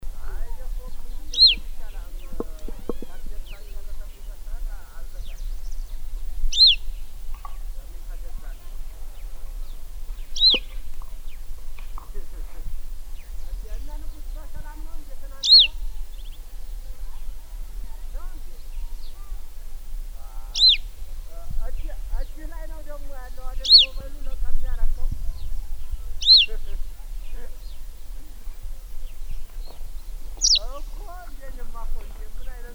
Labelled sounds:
Long-billed Pipit (Anthus similis)
- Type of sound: call
- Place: Jemma Escarpment, Ethiopia
- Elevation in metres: 1700
- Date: 2011-10-31 06:22